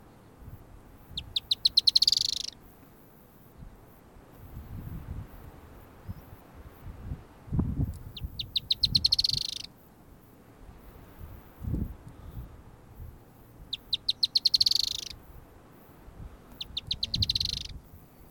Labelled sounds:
Firewood-gatherer (Anumbius annumbi)
- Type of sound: song
- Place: Arroyo Leyes, La Capital, Santa Fe, Argentina
- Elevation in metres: 10
- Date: 2021-01-28 17:30